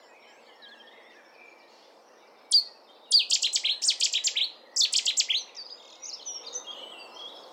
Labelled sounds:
Cetti's Warbler (Cettia cetti)
- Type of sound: song
- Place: Great Britain (near Heybridge), Essex, England, United Kingdom
- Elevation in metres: 10
- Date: 2021-05-07 07:30